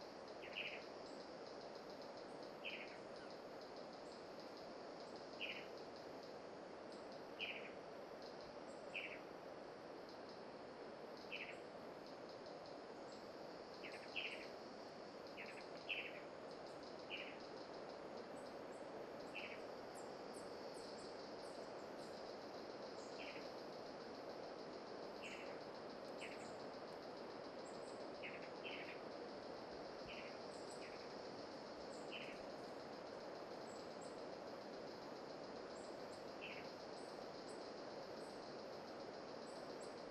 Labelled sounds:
Bicolored Antvireo (Dysithamnus occidentalis)
- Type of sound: alarm call